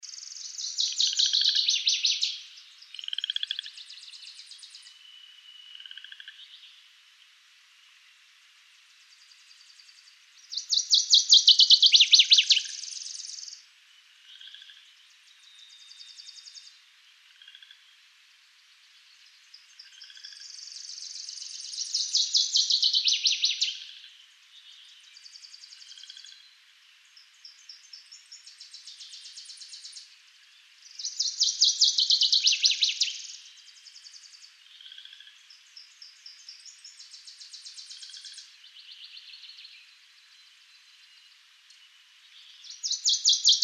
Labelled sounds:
Northern Waterthrush (Parkesia noveboracensis)
- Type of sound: song
- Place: Beaver Lake Recreation Site, Liard Highway Km 10, British Columbia, Canada
- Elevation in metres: 550
- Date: 2014-06-15 04:40